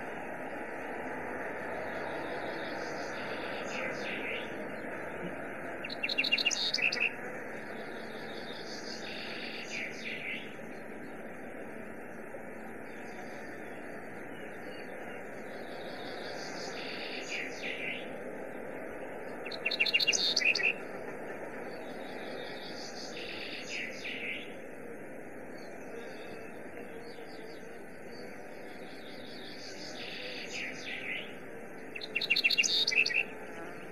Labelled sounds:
Cinereous Bunting (Emberiza cineracea)
- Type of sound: song